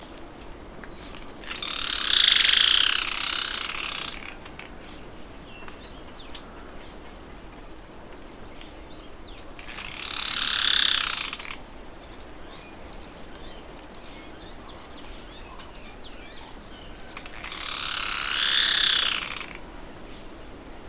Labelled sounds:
Yellow-chinned Spinetail (Certhiaxis cinnamomeus)
- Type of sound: song
- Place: Laguna Unare, Anzoategui, Venezuela
- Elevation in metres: 0
- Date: 2002-08-04 05:30
- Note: ID certainty 100%. (Archiv. tape 159 side A track 23 seq. B)